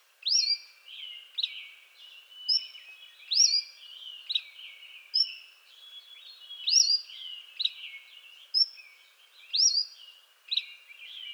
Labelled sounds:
Cordilleran Flycatcher (Empidonax occidentalis)
- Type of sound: dawn song